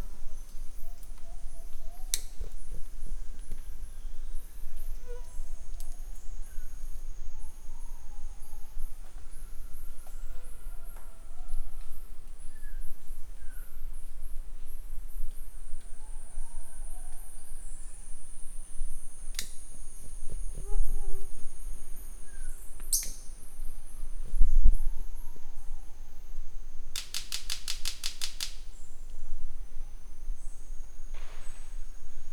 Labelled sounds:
Red-capped Manakin (Ceratopipra mentalis)
- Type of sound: song